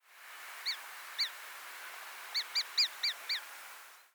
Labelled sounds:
Common Miner (Geositta cunicularia)
- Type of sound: call
- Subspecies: fissirostris
- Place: Albufera - Reserva Nacional El Yali, Chile
- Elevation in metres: 10
- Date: 2017-04-30 16:00
- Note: Contact between other common miners walking and searching food on the ground